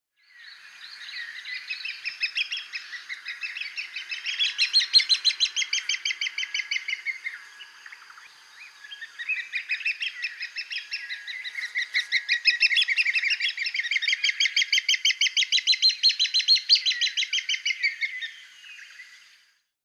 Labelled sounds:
Crowned Hornbill (Lophoceros alboterminatus)
- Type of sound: call
- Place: Mutulanganga area, Southern province, Zambia
- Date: 2017-12-06 10:00